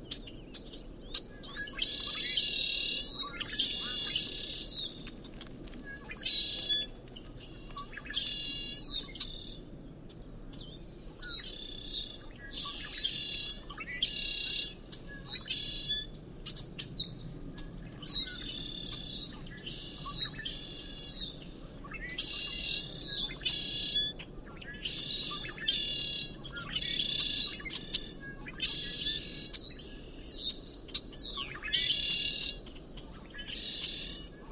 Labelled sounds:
Red-winged Blackbird (Agelaius phoeniceus)
- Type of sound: song